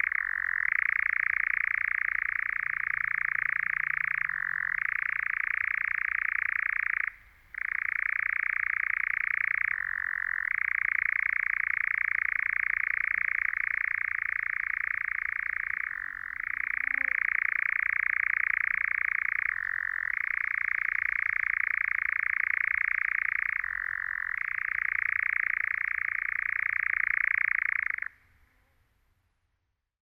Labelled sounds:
European Nightjar (Caprimulgus europaeus)
- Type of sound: song